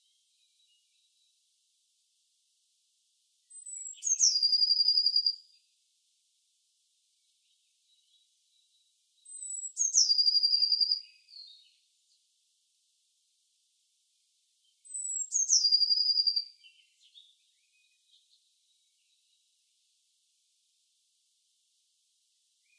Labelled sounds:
Eurasian Blue Tit (Cyanistes caeruleus)
- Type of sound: song